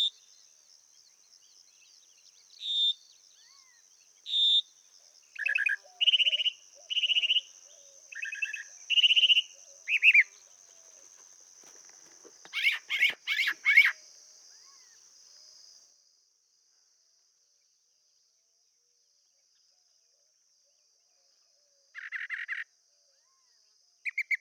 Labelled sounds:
Northern Mockingbird (Mimus polyglottos)